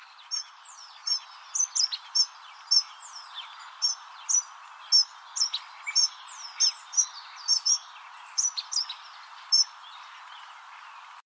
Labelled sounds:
Dunnock (Prunella modularis)
- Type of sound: call
- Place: Littleton, Surrey, England, United Kingdom
- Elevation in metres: 50
- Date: 2020-01-18 09:20